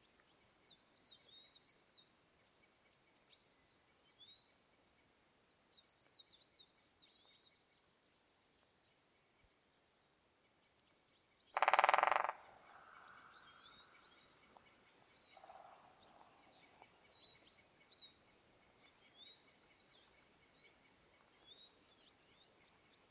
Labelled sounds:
Great Spotted Woodpecker (Dendrocopos major)
- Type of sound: drumming